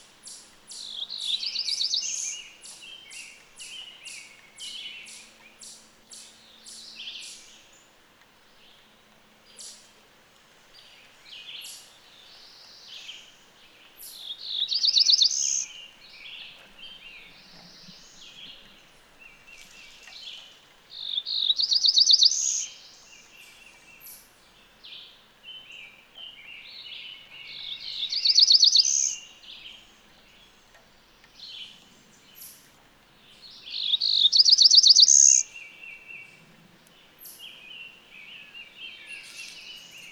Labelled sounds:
Cerulean Warbler (Setophaga cerulea)
- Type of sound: song